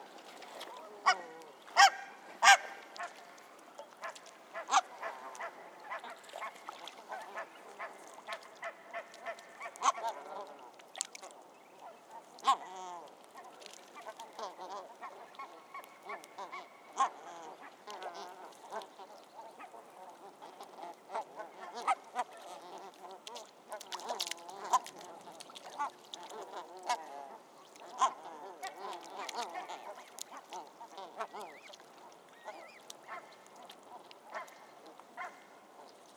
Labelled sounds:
Barnacle Goose (Branta leucopsis)
- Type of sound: call
- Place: Umeå stad, Västerbottens län, Sweden
- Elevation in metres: 10
- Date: 2018-08-15 08:00